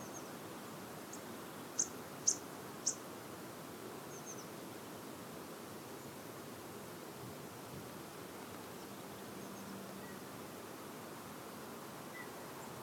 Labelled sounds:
European Crested Tit (Lophophanes cristatus)
- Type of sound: call